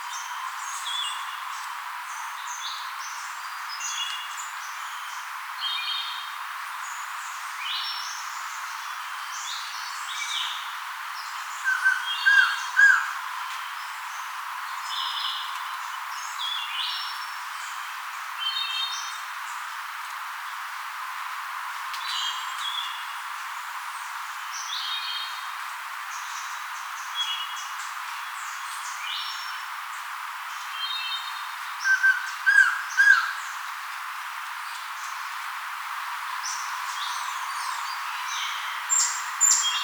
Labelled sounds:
Collared Trogon (Trogon collaris)
- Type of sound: song
- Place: Parque Regional Barbas-Bremen, Filandia, Quindio, Colombia
- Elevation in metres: 1800
- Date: 2013-01-22 09:00
- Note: Ref: OHM100-253. Natural vocalization. Distance to Mic: 40 meters Bird singing (not seen) inside the forest Low Montane Cloud Forest Sunny weather High pass filtering